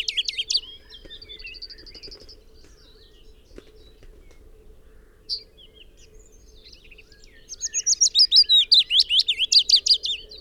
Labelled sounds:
Willow Warbler (Phylloscopus trochilus)
- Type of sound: song